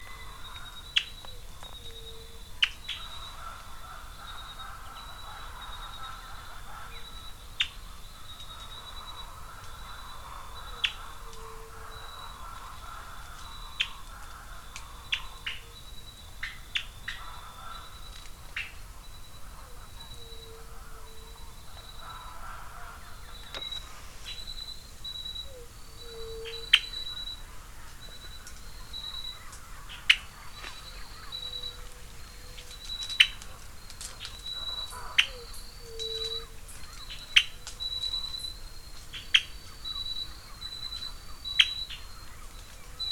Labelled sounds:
Rusty-fronted Tody-Flycatcher (Poecilotriccus latirostris)
- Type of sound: call
- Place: Pantanal, Pixaim area, Mato Grosso, Brazil
- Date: 2005-07-30 08:00
- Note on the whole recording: ID certainty 100%. (Archiv. tape 378 side A track 17 seq. A)